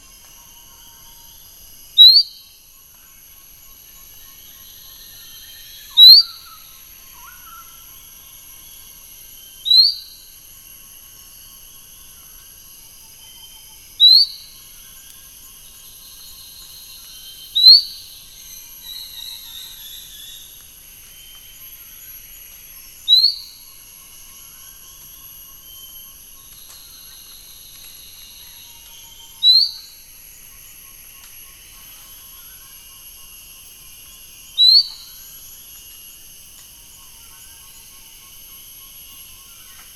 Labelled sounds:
Malayan Black-capped Babbler (Pellorneum nigrocapitatum)
- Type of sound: song?